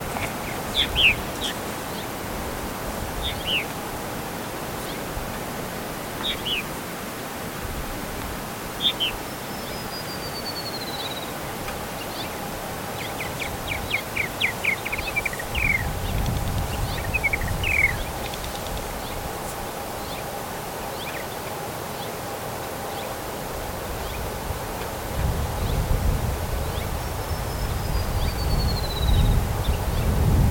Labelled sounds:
Purple Martin (Progne subis)
- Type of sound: song
- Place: Great SWamp NWR, Morris County, New Jersey, United States
- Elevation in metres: 70
- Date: 2020-04-10 08:00
- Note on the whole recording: Two birds outside bird boxes. Wildflower fields